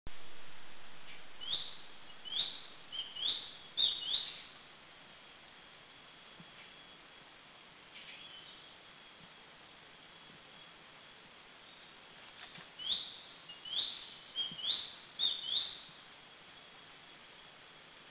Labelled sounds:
Crested Goshawk (Accipiter trivirgatus)
- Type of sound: song
- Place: Baluno Station, Zamboanga Watershed, Mindanao, Philippines
- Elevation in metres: 810
- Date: 2011-09-04